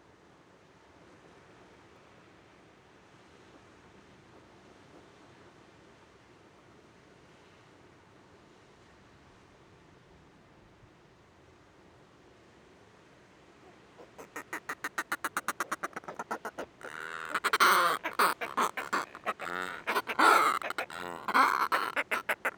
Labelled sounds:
Northern Fulmar (Fulmarus glacialis)
- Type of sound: call